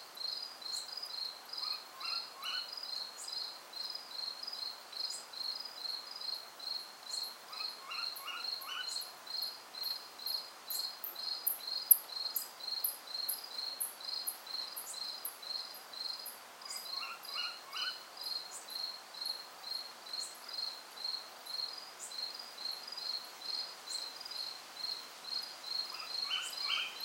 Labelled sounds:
Tawny Owl (Strix aluco)
- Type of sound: call
- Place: Castellane, Alpes-de-Haute-Provence, Provence-Alpes-Côte d'Azur, France
- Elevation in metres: 850
- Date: 2019-07-13 03:30
- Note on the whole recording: I thought of Athene noctua, but it doesen't seem to be it?